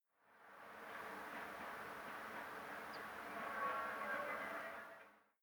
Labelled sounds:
Ortolan Bunting (Emberiza hortulana)
- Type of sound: nocturnal flight call
- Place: Poznań, Poznań, wielkopolskie, Poland
- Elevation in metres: 90
- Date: 2019-09-05 00:30
- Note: High Pass Filter (12dB/1000Hz)